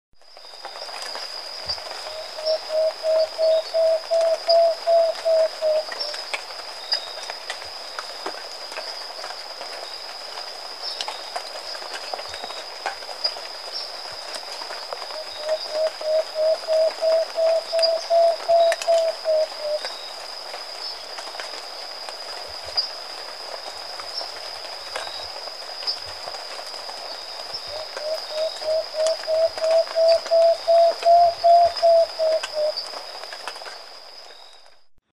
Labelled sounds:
Plain-backed Antpitta (Grallaria haplonota)
- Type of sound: song
- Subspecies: parambae
- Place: El Oro: upper Buenaventura reserve, Ecuador
- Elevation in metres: 950
- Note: Moore et al. 2013: Bird Sounds of Ecuador DVD At dusk. Last interval shortened